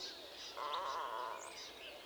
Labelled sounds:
Great Egret (Ardea alba)
- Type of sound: flight call
- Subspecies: egretta
- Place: San Pablo Etla, San Pablo Etla, Oaxaca, Mexico
- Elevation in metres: 1700
- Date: 2021-04-13 07:30